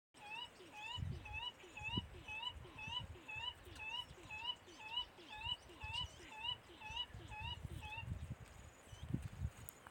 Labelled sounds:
Red-chested Flufftail (Sarothrura rufa)
- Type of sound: call
- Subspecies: rufa
- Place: kwakilusu, oloitoktok, Kenya
- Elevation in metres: 1400
- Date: 2020-05-25 09:48